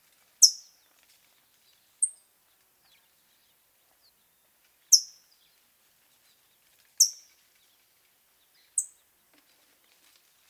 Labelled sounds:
California Towhee (Melozone crissalis)
- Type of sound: call